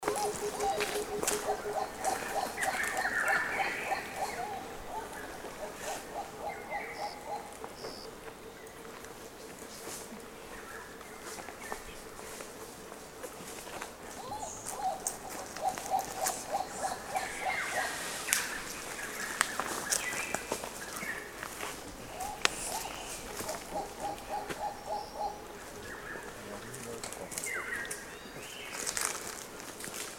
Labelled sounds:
White-cheeked Turaco (Menelikornis leucotis)
- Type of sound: call
- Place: Arsi, Oromia, Ethiopia
- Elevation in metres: 2100
- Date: 2015-01-21 08:38